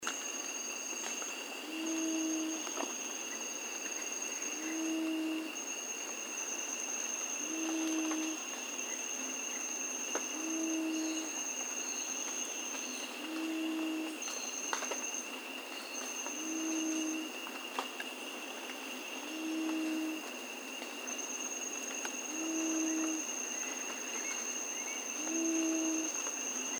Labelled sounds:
Ruddy Quail-Dove (Geotrygon montana)
- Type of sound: song
- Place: Brownsberg, Suriname
- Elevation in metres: 450
- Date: 2011-03-17 08:30
- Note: Natural song from an unseen bird in understory at edge of Heliconia thicket beside road